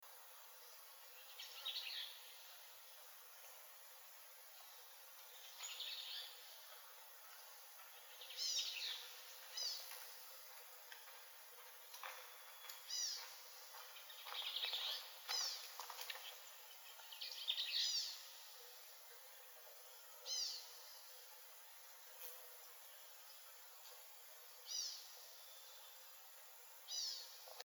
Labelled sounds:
Black-capped Gnatcatcher (Polioptila nigriceps)
- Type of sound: call
- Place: Animas, Hidalgo County, New Mexico, United States
- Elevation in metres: 1300
- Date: 2016-08-06 10:30
- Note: This recording was made with the internal microphone on my Motorola Nexus 6 smartphone. It was post-processed in Adobe Audition to remove noise and amplify the bird sounds. There is a very persistently-singing Bell's Vireo in the foreground, but it's the gnatcatcher call in the background that is of interest here